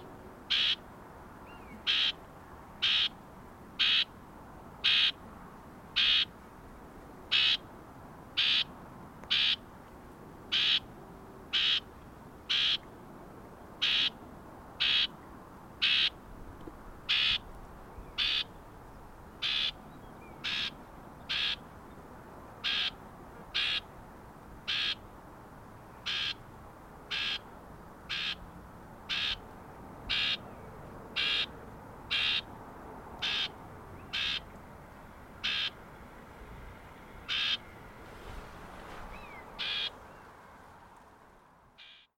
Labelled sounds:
Common Whitethroat (Curruca communis)
- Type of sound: alarm call